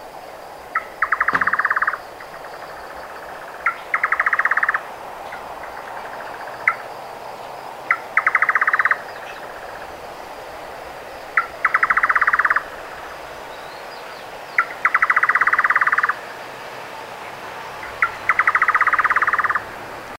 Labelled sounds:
Madagascar Nightjar (Caprimulgus madagascariensis)
- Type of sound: song